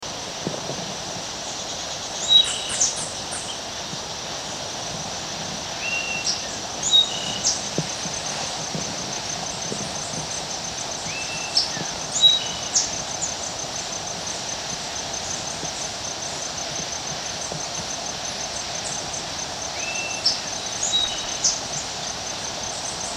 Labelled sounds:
Bronze-green Euphonia (Euphonia mesochrysa)
- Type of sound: song
- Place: Ecuador
- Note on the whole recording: Previously published on AVoCet as AV10190. Certainty: 100%. ID determined by: not specifically indicated; recordist normally sees birds recorded and indicates if any question